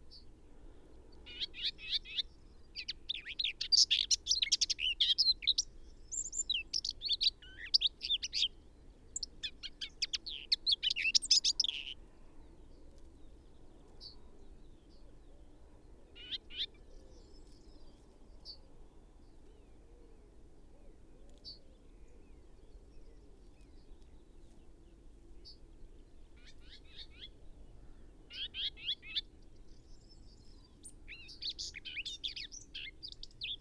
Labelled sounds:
Common Whitethroat (Curruca communis)